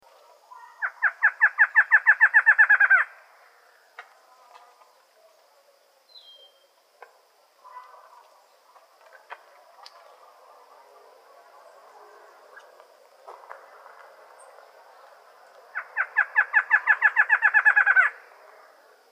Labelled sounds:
Bar-crested Antshrike (Thamnophilus multistriatus)
- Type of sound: song
- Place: San Agustin, Huila, Colombia
- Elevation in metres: 1700
- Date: 2013-01-18 07:30